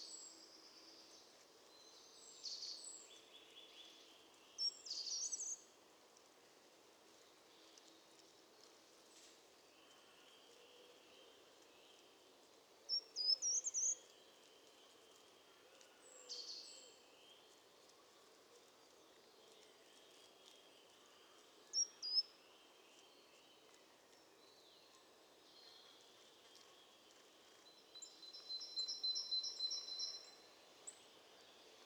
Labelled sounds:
Short-toed Treecreeper (Certhia brachydactyla)